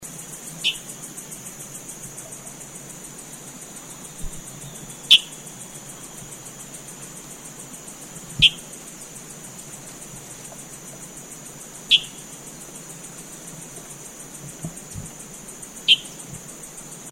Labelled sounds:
Chalk-browed Mockingbird (Mimus saturninus)
- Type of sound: call
- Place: Piracicaba, São Paulo, Brazil
- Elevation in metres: 500
- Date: 2011-02-05 15:00